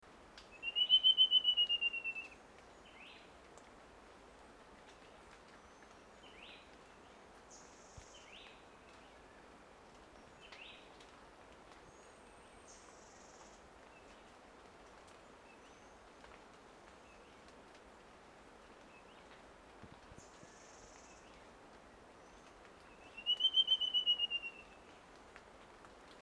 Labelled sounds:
Slaty-crowned Antpitta (Grallaricula nana)
- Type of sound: song
- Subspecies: occidentalis
- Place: Guacamayos Ridge, Napo, Ecuador
- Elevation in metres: 2200
- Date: 2006-11-15